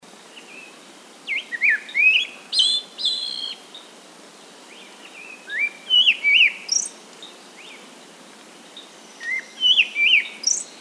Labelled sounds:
Great Thrush (Turdus fuscater)
- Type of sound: song
- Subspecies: gigantodes
- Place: ACP Abra Patricia-Alto Nieva, San Martín, Peru
- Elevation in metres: 2300
- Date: 2008-05-19 16:13
- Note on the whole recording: Common bird but nice song!